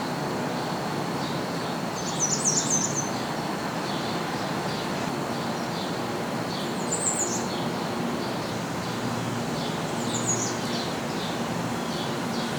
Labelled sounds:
American Redstart (Setophaga ruticilla)
- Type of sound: song
- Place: Cherokee @ Camelia, Baton Rouge, East Baton Rouge Parish, Louisiana, United States
- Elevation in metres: 20
- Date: 2017-04-27 09:00